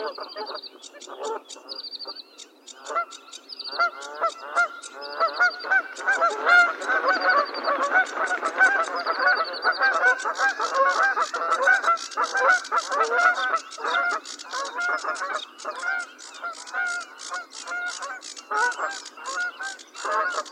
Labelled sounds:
Canada Goose (Branta canadensis)